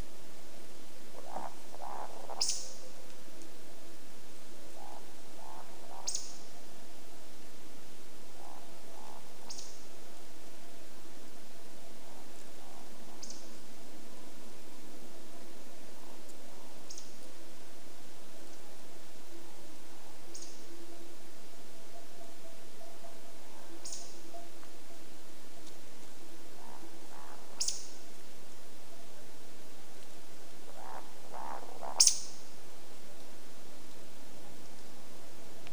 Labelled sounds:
Eurasian Woodcock (Scolopax rusticola)
- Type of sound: song